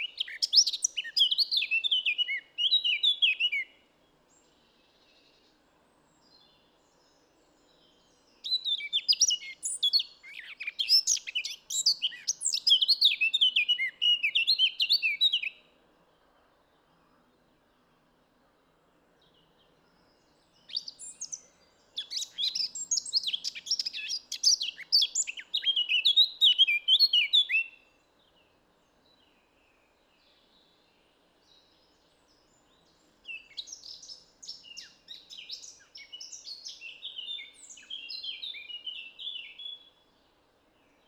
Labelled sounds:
Eurasian Blackcap (Sylvia atricapilla)
- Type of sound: song